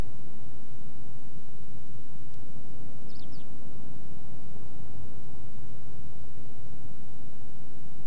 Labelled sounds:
Eurasian Skylark (Alauda arvensis)
- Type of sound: flight call
- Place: Carne, Wexford, County Wexford, Ireland
- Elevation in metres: 0
- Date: 2022-10-07 00:00